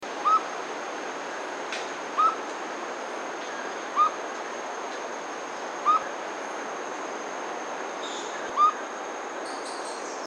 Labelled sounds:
Tody Motmot (Hylomanes momotula)
- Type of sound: call
- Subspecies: obscurus
- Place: Altos del Torreon, Altos de Cerro Azul, Panama
- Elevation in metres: 800
- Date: 2019-05-13 15:30